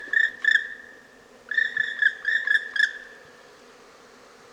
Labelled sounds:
Black Woodpecker (Dryocopus martius)
- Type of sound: flight call
- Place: Grande-Rivière Château, Jura, Bourgogne-Franche-Comté, France
- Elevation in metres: 1100
- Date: 2021-03-28 08:00